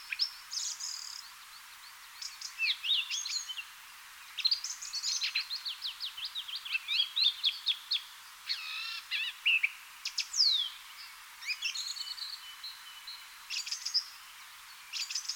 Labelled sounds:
Song Thrush (Turdus philomelos)
- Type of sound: song